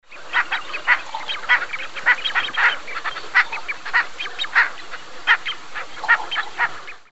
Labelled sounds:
Ruddy-headed Goose (Chloephaga rubidiceps)
- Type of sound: song
- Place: San Cayetano, Buenos Aires, Argentina
- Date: 2006-07-20